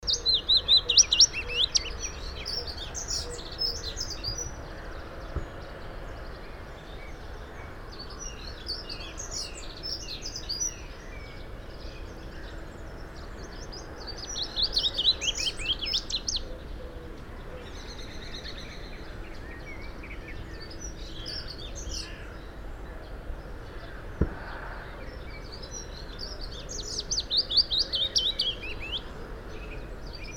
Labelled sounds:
Willow Warbler (Phylloscopus trochilus)
- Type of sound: song
- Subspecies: trochilus
- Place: Ryedale District (near Helperthorpe), North Yorkshire, England, United Kingdom
- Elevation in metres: 80
- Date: 2018-04-25 06:45